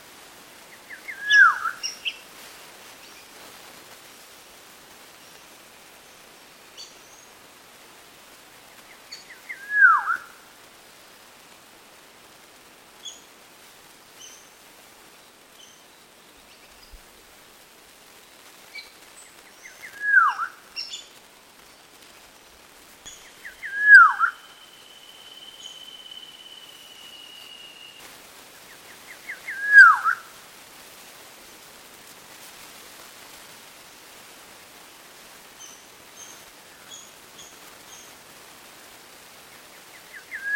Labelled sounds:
Tanimbar Oriole (Oriolus decipiens)
- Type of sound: song
- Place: Yamdena, West Maluku Tenggara, Maluku, Indonesia
- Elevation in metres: 90
- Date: 2014-10-22 16:30